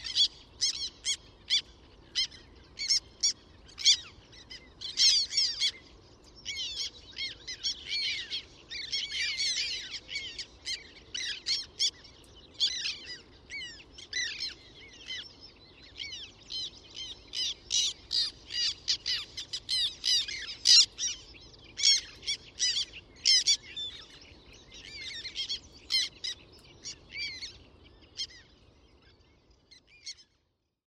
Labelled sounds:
Black Tern (Chlidonias niger)
- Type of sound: flight call